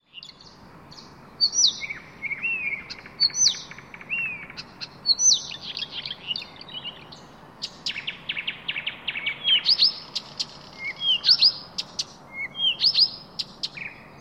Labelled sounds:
Blyth's Reed Warbler (Acrocephalus dumetorum)
- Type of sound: song
- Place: Karlstad, Karlstad, Värmlands län, Sweden
- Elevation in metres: 50
- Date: 2019-06-06 01:30